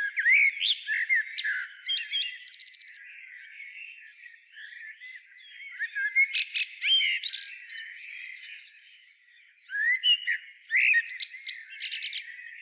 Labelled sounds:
Common Blackbird (Turdus merula)
- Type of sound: song